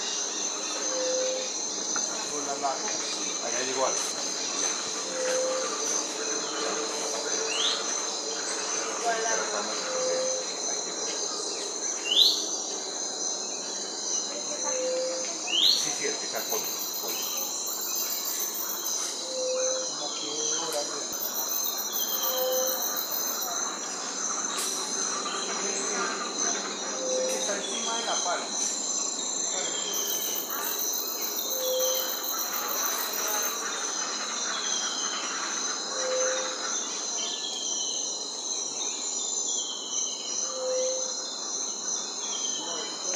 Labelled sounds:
Grey-fronted Dove (Leptotila rufaxilla)
- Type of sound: song